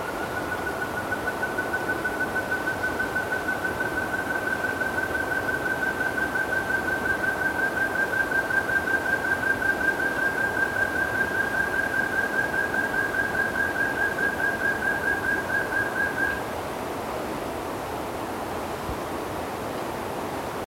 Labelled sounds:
Barred Antthrush (Chamaeza mollissima)
- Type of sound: song